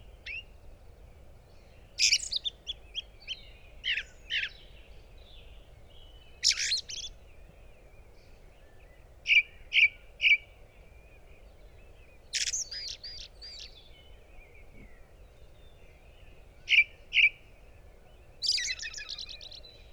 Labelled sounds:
Ring Ouzel (Turdus torquatus)
- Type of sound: song